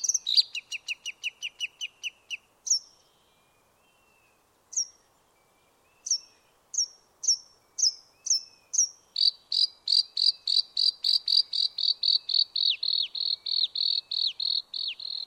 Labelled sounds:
Bluethroat (Luscinia svecica)